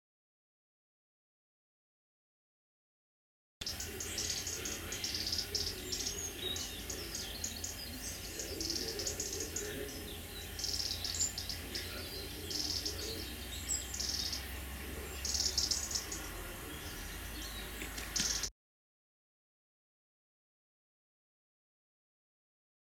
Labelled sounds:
European Robin (Erithacus rubecula)
- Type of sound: alarm call, call, crécelle
- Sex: female
- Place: Pietracorbara, Haute-Corse, Corse, France
- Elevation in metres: 10
- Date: 2017-10-16 14:00
- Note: Le rouge gorge dont j'ai enregistré le cri, ou chant en crécelle, était invisible dans le maquis, en Haute-Corse. Mais le même chant a été constaté, un rouge gorge dans le chêne-liège proche, mais pas possible de le filmer car il s'est envolé.. J'étais étonnée de ce cri, ou chant en crécelle, car d'habitude les rouges-gorges chantent autrement!